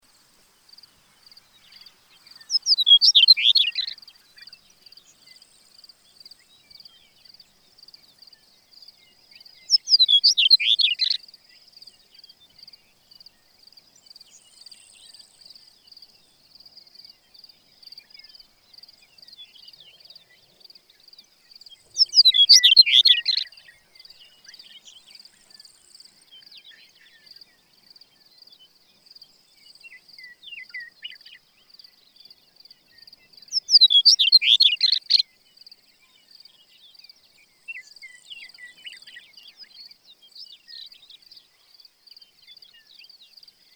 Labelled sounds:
Chestnut-collared Longspur (Calcarius ornatus)
- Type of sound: song
- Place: Lemmon Lake Road, Grand River National Grasslands, Perkins Co., South Dakota, United States
- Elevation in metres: 720
- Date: 2012-06-11 06:15
- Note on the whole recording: natural vocalization; songs from a bird perched on top of some grass in hilly tall grass prairie